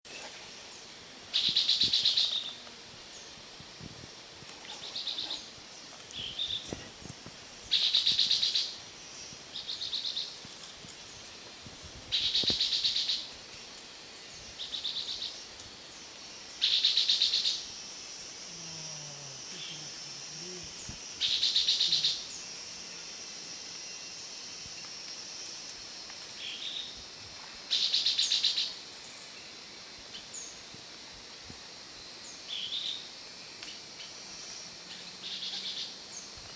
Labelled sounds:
Chestnut-bellied Euphonia (Euphonia pectoralis)
- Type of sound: call
- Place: Santa Teresa, Espirito Santo, Brazil
- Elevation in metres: 650
- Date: 2013-02-02 10:00